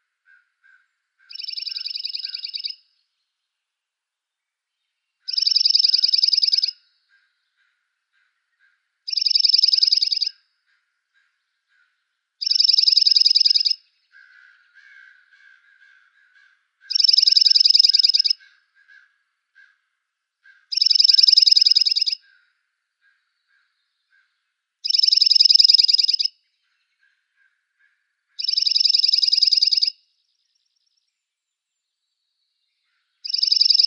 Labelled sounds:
Dark-eyed Junco (Junco hyemalis)
- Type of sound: song